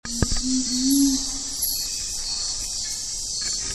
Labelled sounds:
Nocturnal Curassow (Nothocrax urumutum)
- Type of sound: song
- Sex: male
- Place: Orellana, Ecuador
- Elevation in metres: 240
- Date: 2012-12-20 22:00